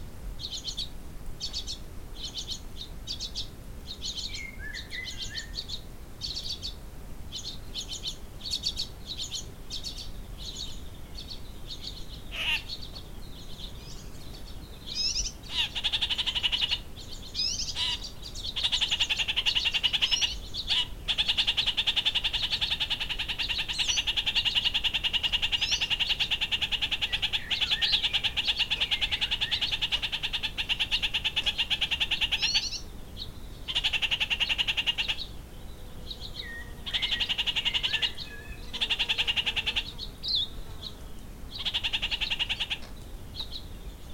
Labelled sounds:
Red-crowned Parakeet (Cyanoramphus novaezelandiae)
- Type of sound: alarm call